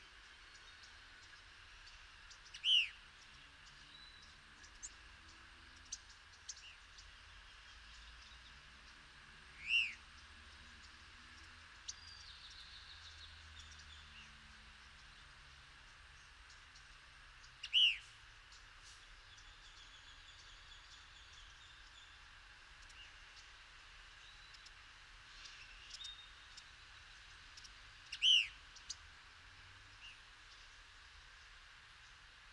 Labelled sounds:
Cassin's Kingbird (Tyrannus vociferans)
- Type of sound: call